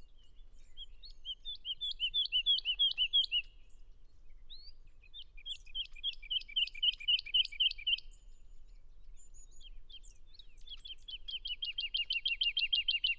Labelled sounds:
Woodlark (Lullula arborea)
- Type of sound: song